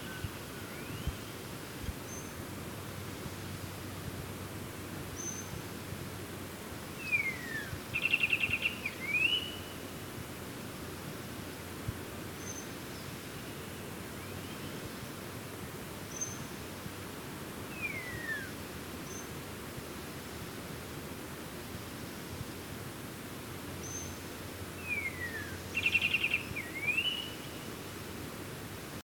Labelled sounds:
Black-winged Saltator (Saltator atripennis)
- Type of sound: song